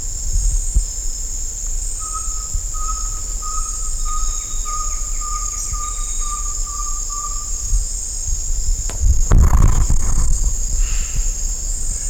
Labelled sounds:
Rusty-belted Tapaculo (Liosceles thoracicus)
- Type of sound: song